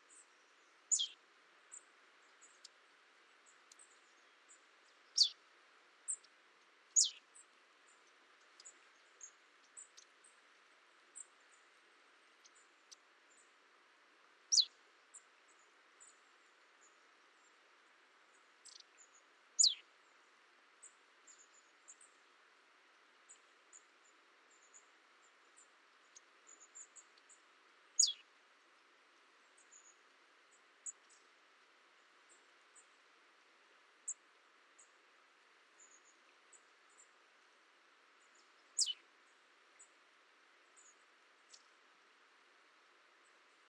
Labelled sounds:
Marsh Tit (Poecile palustris)
- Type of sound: alarm call